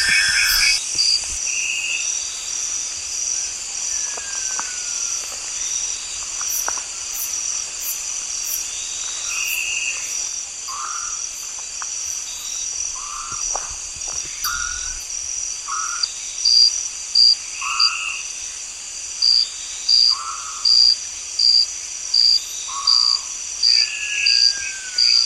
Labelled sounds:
Blyth's Frogmouth (Batrachostomus affinis)